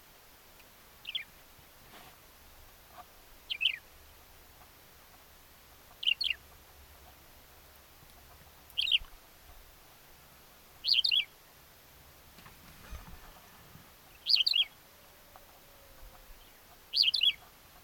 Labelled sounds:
Eastern Clapper Lark (Mirafra fasciolata)
- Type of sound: call